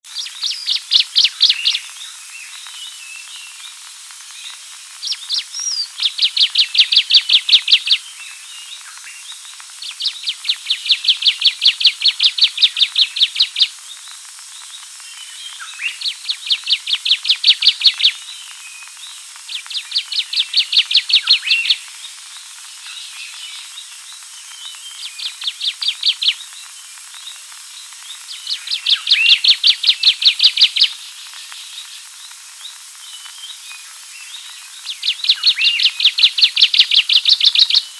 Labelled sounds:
Evergreen Forest Warbler (Bradypterus lopezi)
- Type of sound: song
- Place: Chervemba-area_unspecified_meters, Ndundulu Forest, Udzungwa Mts, Tanzania
- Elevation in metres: 2130
- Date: 1991-12-01 06:07
- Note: Different - faster and longer - than songs from further down the mountain!